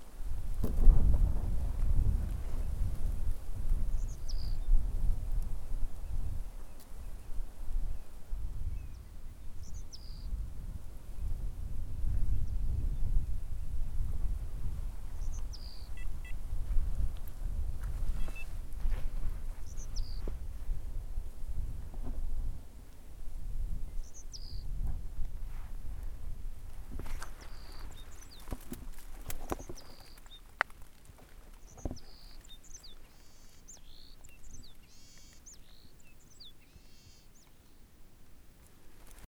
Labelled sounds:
Hellmayr's Pipit (Anthus hellmayri)
- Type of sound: song